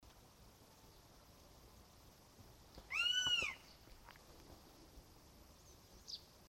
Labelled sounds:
Lesser Yellownape (Picus chlorolophus)
- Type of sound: call
- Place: Shyamkhet, India
- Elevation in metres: 1800
- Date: 2016-12-06 07:09